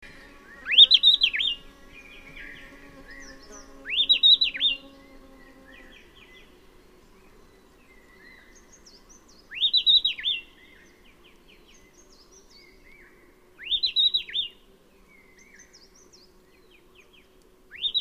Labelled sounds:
Naga Wren-Babbler (Spelaeornis chocolatinus)
- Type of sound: song
- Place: Khonoma Village, Nagaland, India
- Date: 2006-03-10